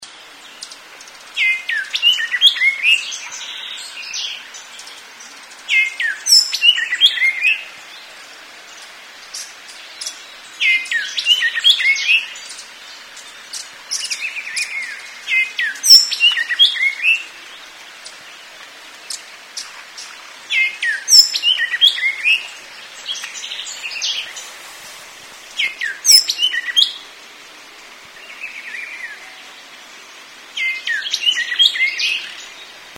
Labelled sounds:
Cinnamon-bellied Saltator (Saltator grandis)
- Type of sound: song
- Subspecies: grandis
- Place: Los Tarrales, Guatemala
- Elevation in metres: 800
- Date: 2011-04-18 10:00
- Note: Moist evergreen forest